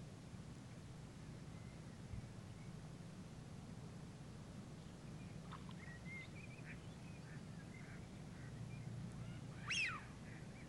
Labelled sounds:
Eurasian Wigeon (Mareca penelope)
- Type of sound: nocturnal flight call